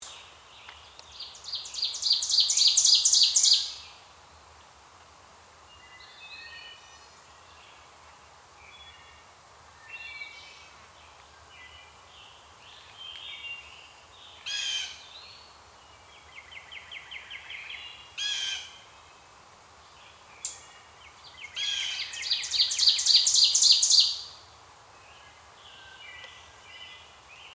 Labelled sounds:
Ovenbird (Seiurus aurocapilla)
- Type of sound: song
- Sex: male
- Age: adult
- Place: Stephens State Forest - Thousand Acre Unit, Monroe County, Iowa, United States
- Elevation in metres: 300
- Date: 2023-07-15 07:00
- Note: about 10m away in deciduous forest